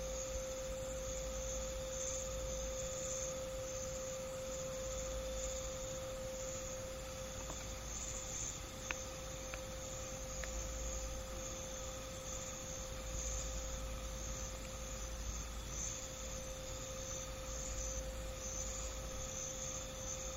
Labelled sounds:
Rhinella granulosa